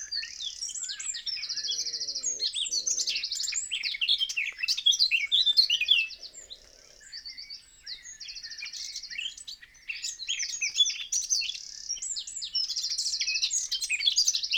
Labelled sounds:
Eurasian Blackcap (Sylvia atricapilla)
- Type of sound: song